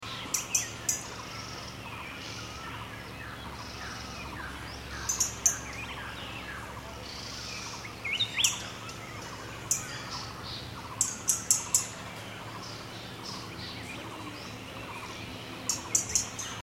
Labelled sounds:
Hainan Blue Flycatcher (Cyornis hainanus)
- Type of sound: call
- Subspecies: hainanus
- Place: Tambon Nam Nao, Amphoe Nam Nao, Chang Wat Phetchabun, Thailand
- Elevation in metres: 850
- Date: 2017-02-09 08:00